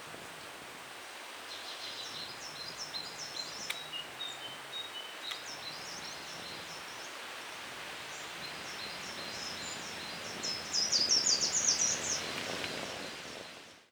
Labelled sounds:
Short-toed Treecreeper (Certhia brachydactyla)
- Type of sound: song